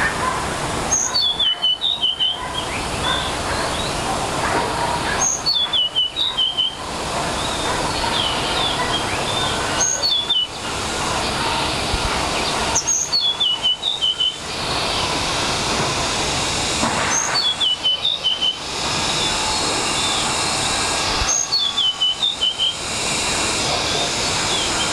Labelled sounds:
Hainan Blue Flycatcher (Cyornis hainanus)
- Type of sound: song